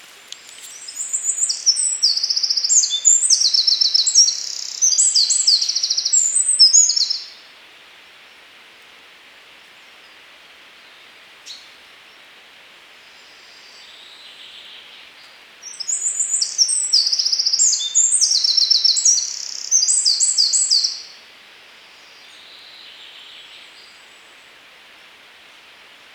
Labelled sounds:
Eurasian Wren (Troglodytes troglodytes)
- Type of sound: song
- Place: Sobrarbe (near Torla-Ordesa), Huesca, Aragon, Spain
- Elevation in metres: 1200
- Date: 2022-05-22 08:00